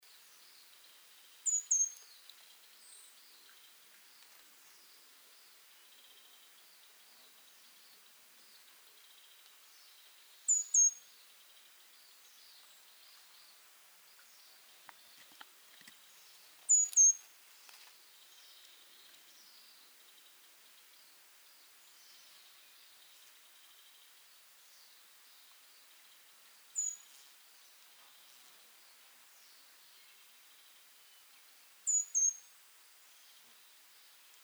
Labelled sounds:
Brown Creeper (Certhia americana)
- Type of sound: call
- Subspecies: montana
- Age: adult
- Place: Ash Creek Trail, Pinaleños, Graham Co., AZ, United States
- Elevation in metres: 2600
- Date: 2013-06-29 10:36
- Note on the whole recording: different bird from that recorded yesterday; some doubled calls again